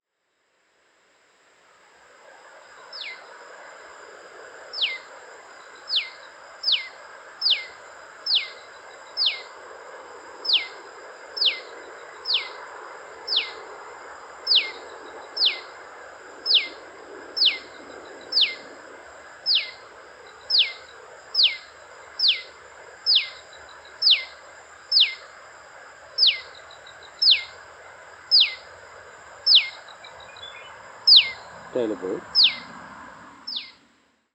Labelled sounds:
Common Tailorbird (Orthotomus sutorius)
- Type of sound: call
- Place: Keezhanthoor, Idukki, Kerala, India
- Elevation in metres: 600
- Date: 2022-07-21 17:30